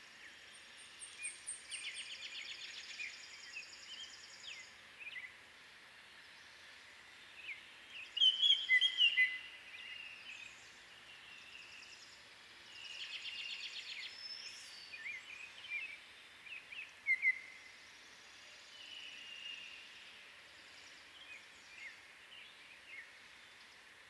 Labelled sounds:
Baltimore Oriole (Icterus galbula)
- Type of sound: song